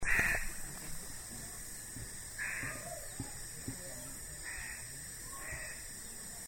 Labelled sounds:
Slender-billed Crow (Corvus enca)
- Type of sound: flight call
- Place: Kawalu Village, Indonesia
- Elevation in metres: 20
- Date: 2011-06-25 07:00
- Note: in village gardens. Flying away (2 birds)